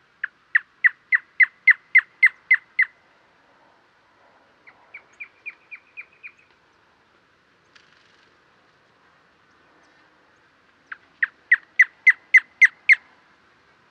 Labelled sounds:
Sandy Gallito (Teledromas fuscus)
- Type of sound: song